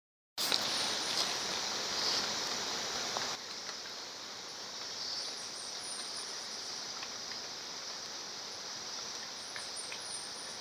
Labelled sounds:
Black-headed Brushfinch (Arremon atricapillus)
- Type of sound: song
- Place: Montezuma Peak Road, Pueblo Rico, Risaralda, W Andes - Tatama National Park, Colombia
- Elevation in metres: 1500
- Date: 2016-04-11 16:30